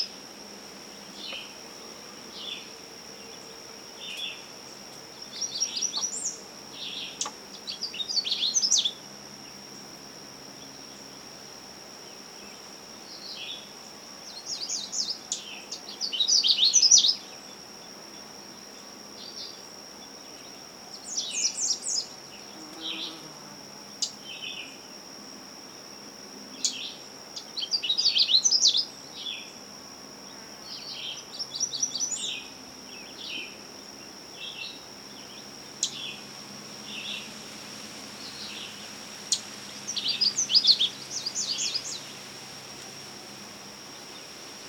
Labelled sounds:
Canada Warbler (Cardellina canadensis)